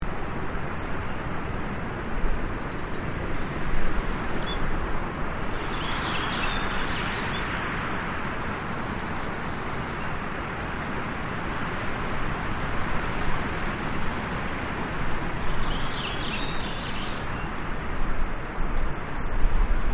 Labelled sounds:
Hermit Warbler (Setophaga occidentalis)
- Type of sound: song
- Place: Beartrap Meadows, Tahoe National Forest, Sierra Cty, California, United States
- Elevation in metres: 2140
- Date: 2012-06-18 07:15
- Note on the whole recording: Very windy day, but mic noise mostly minimal. Midway up (~15m) a spruce. Bird moved around a fair bit. I was holding mic close to the ground the whole time to keep it out of the wind, but at one point it grazed the ground